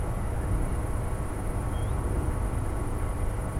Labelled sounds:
Willow Warbler (Phylloscopus trochilus)
- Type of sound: nocturnal flight call
- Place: Fléron, Liège, Wallonie, Belgium
- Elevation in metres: 200
- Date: 2022-08-02 23:30